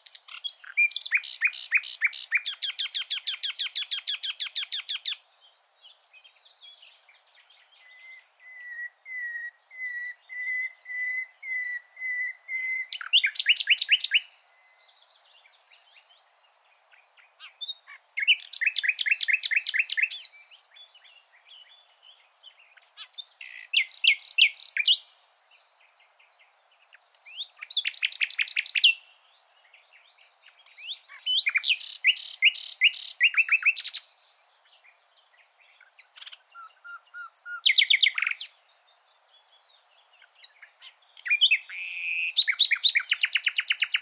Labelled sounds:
Common Nightingale (Luscinia megarhynchos)
- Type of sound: song